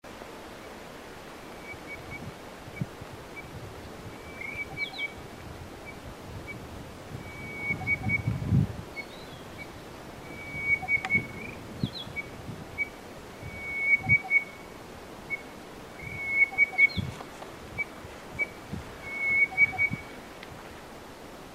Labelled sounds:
Crested Bellbird (Oreoica gutturalis)
- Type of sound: song
- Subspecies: gutturalis
- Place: Bowra Station, near Cunnamulla, Queensland, Australia
- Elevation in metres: 200
- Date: 2014-10-03 09:30
- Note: Song variety 1, the bird was singing from the middle storey of an Eucalypt tree in an open woodland